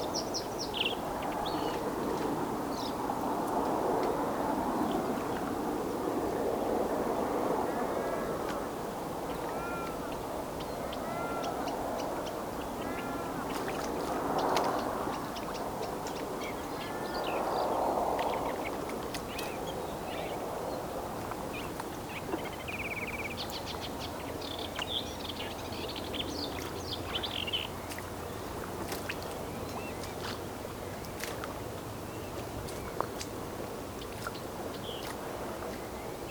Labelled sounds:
Paddyfield Warbler (Acrocephalus agricola)
- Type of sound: song